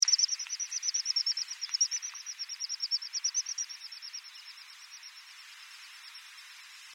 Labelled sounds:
Little Bustard (Tetrax tetrax)
- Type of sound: wingbeat sound
- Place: Sarroca de Lleida, Catalonia, Spain
- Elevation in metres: 220
- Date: 2013-03-30 09:14
- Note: flushed bird